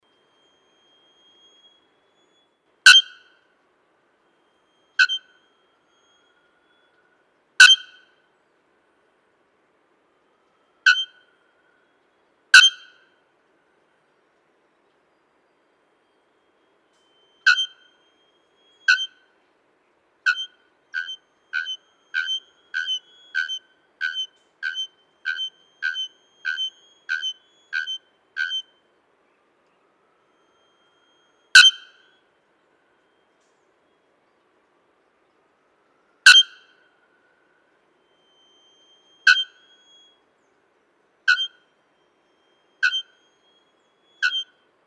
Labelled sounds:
Bare-throated Bellbird (Procnias nudicollis)
- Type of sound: Song
- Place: Brazil Serra dos Orgaos National Park. Teresopolis, Brazil
- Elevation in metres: 1500
- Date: 2008-11-12 12:00